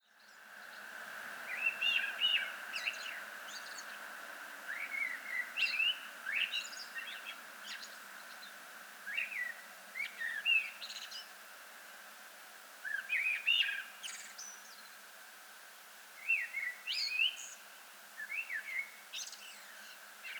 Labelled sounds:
Common Blackbird (Turdus merula)
- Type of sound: song
- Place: Tychy Hetmańska (near Tychy), Tychy, śląskie, Poland
- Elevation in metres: 260
- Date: 2020-02-09 06:29